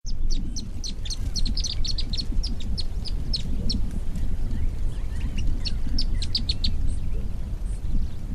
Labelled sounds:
River Tyrannulet (Serpophaga hypoleuca)
- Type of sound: call
- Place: Parque Estadual do Cantão, Caseara, Tocantins, Brazil
- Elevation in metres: 170
- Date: 2006-07-20 09:30
- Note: In island of Araguaia River between Barreiras de Campos and beach Praia da Ilha. On saranzal vegetation!